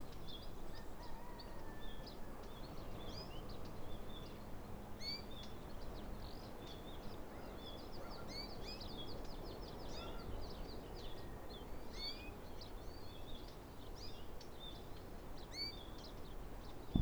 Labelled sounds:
Atlantic Canary (Serinus canaria)
- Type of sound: call, song
- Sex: male
- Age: adult
- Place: Santo António, Portugal
- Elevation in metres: 20
- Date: 2023-04-17 20:12